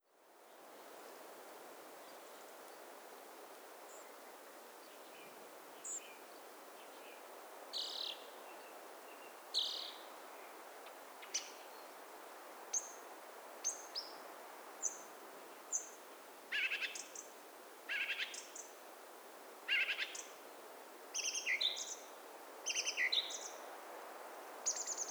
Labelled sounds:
Song Thrush (Turdus philomelos)
- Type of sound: song
- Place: Gemeinde Dünserberg (near Dünserberg), Feldkirch, Vorarlberg, Austria
- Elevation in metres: 1500
- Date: 2024-03-22 19:00
- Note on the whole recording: at dusk, windy, mountain ridge, edge of spruce forest, the very last bird song this evening wSNR 29db(ISO/ITU)